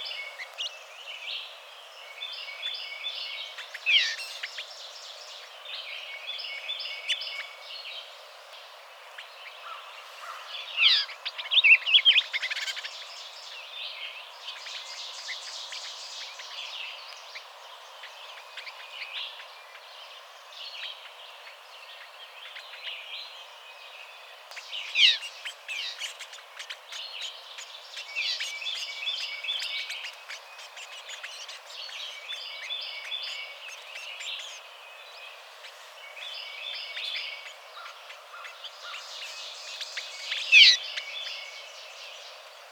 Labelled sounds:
Red-eyed Vireo (Vireo olivaceus)
- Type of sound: call